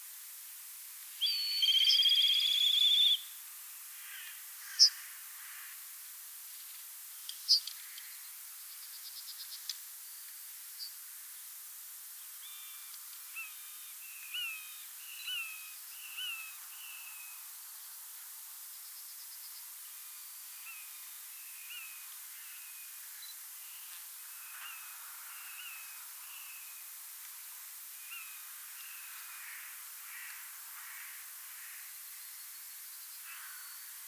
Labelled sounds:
Black Kite (Milvus migrans)